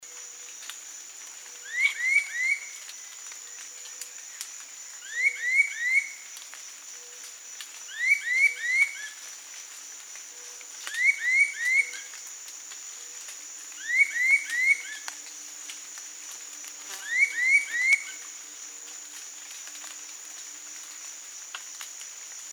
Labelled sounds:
Citron-bellied Attila (Attila citriniventris)
- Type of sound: call
- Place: Allpahuayo-Mishana Reserve, Loreto, Peru
- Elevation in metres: 130
- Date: 2013-12-31 07:00
- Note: Agitated response to playback (without changing perches) from an individual (unseen at time of recording) perched about 7-10m up in taller varillal trees around edge of short chamizal area